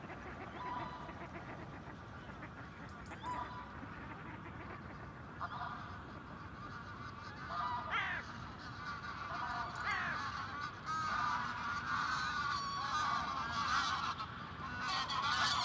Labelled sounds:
Greylag Goose (Anser anser)
- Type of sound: flight call
- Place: Redhouse Reservoir, North Yorkshire, England, United Kingdom
- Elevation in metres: 10
- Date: 2023-11-26 07:30
- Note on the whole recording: flock 150 arriving at roost site, flight and settling calls, also sound of 'whiffling' wings; unmodified recording